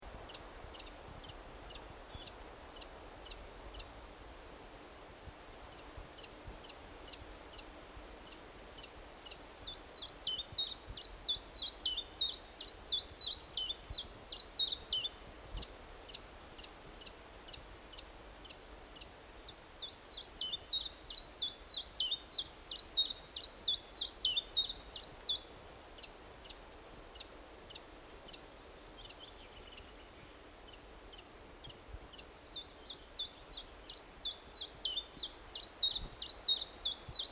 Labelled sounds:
Common Chiffchaff (Phylloscopus collybita)
- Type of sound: song
- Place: Kisko, Routtolammi, Finland
- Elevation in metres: 70
- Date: 2011-06-25